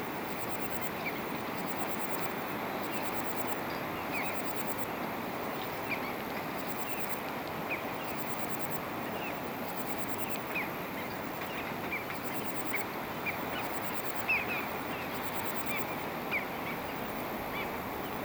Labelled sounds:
Ruddy Turnstone (Arenaria interpres)